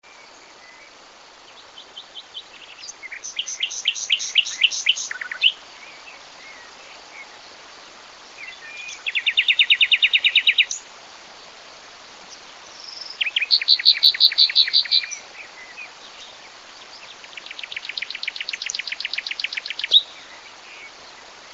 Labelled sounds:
Common Nightingale (Luscinia megarhynchos)
- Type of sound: song
- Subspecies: megarhynchos
- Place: Domaine du Rey, Lignairolles, France
- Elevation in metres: 225
- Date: 2008-05-17